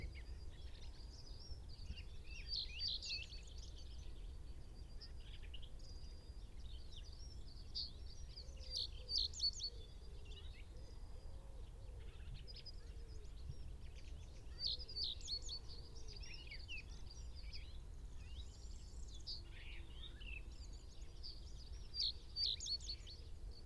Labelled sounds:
Common Reed Bunting (Emberiza schoeniclus)
- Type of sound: song
- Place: Ryedale District (near West Heslerton), North Yorkshire, England, United Kingdom
- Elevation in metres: 170
- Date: 2017-03-29 07:42
- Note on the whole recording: Reed bunting song ... not filtered ... parabolic ... background noise